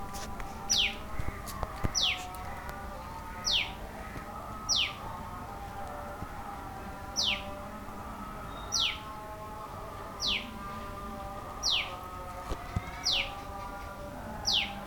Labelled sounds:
Common Tailorbird (Orthotomus sutorius)
- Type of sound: call
- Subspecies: sutorius
- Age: adult
- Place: Palaiyoothu, Trincomalee, Eastern Province, Sri Lanka
- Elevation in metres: 20
- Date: 2021-08-30 18:15